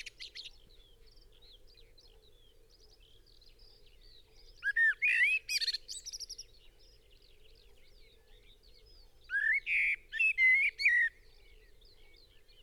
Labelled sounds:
Common Blackbird (Turdus merula)
- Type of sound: song